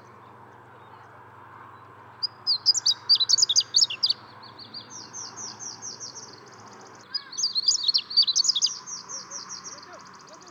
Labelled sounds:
Souimanga Sunbird (Cinnyris sovimanga)
- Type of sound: song
- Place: Zombitse NP, Toliara Prov., Madagascar
- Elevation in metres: 800
- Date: 2015-11-03 17:20